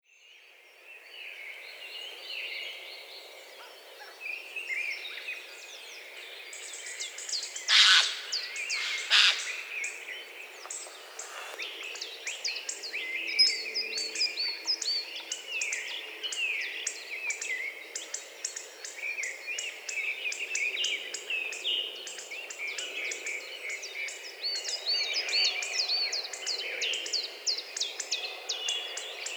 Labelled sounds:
Hawfinch (Coccothraustes coccothraustes)
- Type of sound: alarm call
- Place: Naturpark Stromberg-Heuchelberg, Baden-Württemberg, Germany
- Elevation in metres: 400
- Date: 2015-04-09